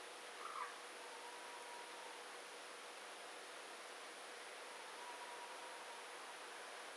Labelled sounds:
Common Moorhen (Gallinula chloropus)
- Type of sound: call
- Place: Wijk bij Duurstede, Utrecht, Netherlands
- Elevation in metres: 4
- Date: 2019-04-07 03:33
- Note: Nocturnal call of Common Moorhen followed by a Tawny Owl calling. Recorded from backyard. Olympus LS12